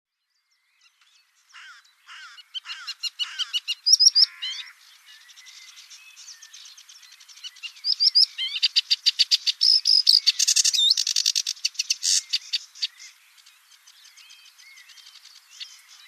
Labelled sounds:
Sedge Warbler (Acrocephalus schoenobaenus)
- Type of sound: song
- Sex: male
- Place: Laarne, East Flanders, Flemish Region, Belgium
- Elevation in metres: 10
- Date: 2006-04-17 02:00
- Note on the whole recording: Locatie: Kalkense Meersen, broekmeers rietboorden